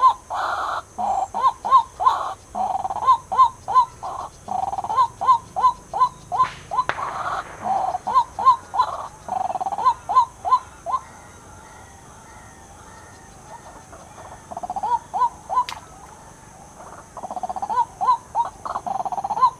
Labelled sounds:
White-breasted Waterhen (Amaurornis phoenicurus)
- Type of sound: song